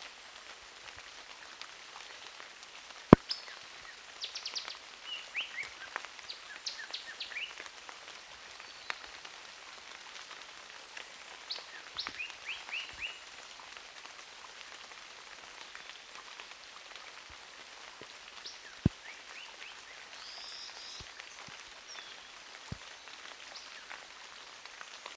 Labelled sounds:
Sinaloa Wren (Thryophilus sinaloa)
- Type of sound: song